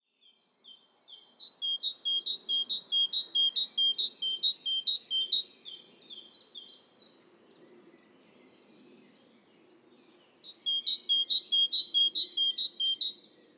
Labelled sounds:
Great Tit (Parus major)
- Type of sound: song
- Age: adult
- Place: Galez, Hautes-Pyrénées, Occitanie, Barran, France
- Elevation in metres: 460
- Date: 2024-04-26 09:24
- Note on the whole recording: With an announcement